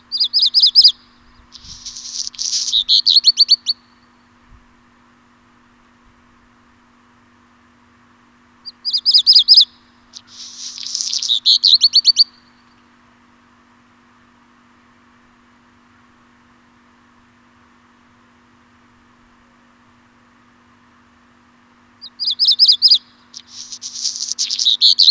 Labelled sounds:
Black Redstart (Phoenicurus ochruros)
- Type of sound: song